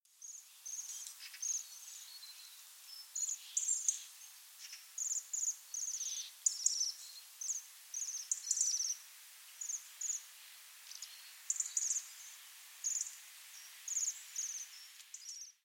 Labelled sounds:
Bohemian Waxwing (Bombycilla garrulus)
- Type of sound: call, flight call
- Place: Velp, Rheden, Gelderland, Netherlands
- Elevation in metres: 30
- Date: 2016-12-04 09:16
- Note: 5 Waxwings were foraging and flying around me at the time of recording. Constantly calling before picking some berries. Then they digested them in higher Berch trees